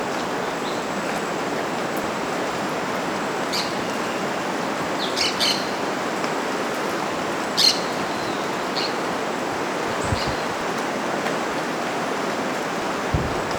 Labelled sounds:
Orange-chinned Parakeet (Brotogeris jugularis)
- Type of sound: call
- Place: RN Canon del Rio Claro, Colombia
- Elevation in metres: 360
- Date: 2022-07-02 06:41